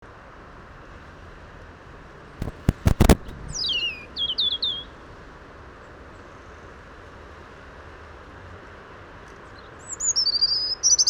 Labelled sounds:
European Robin (Erithacus rubecula)
- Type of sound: song
- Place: Paris, Paris, Île-de-France, France
- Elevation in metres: 50
- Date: 2014-01-01 11:00